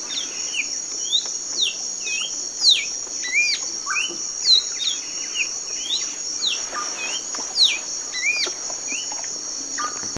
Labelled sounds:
Red-capped Cardinal (Paroaria gularis)
- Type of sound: song